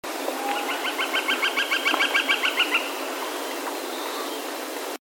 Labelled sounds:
Northern Flicker (Colaptes auratus)
- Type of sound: song?
- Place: High point Madera-Barranca Huapoca rd., Sierra Madre Occidental, Chihu, Mexico
- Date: 2006-07-16